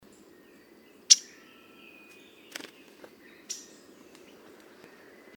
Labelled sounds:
Black-goggled Tanager (Trichothraupis melanops)
- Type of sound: call
- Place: Parque Estadual Intervales. Barra Grande, Brazil
- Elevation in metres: 800
- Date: 2003-10-29 16:50